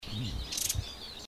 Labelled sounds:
Broad-billed Hummingbird (Cynanthus latirostris)
- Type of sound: call
- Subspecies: magicus
- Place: Portal, Arizona, United States
- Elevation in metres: 1400
- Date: 2011-06-22 12:27